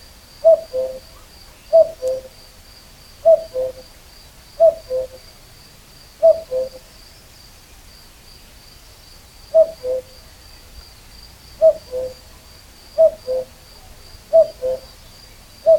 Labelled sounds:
Common Cuckoo (Cuculus canorus)
- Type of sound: song